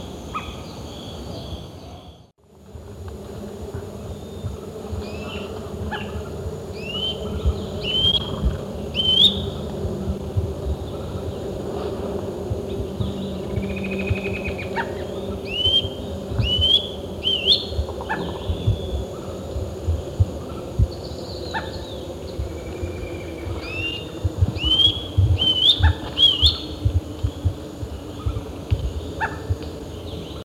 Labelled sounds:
Pompadour Cotinga (Xipholena punicea)
- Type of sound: call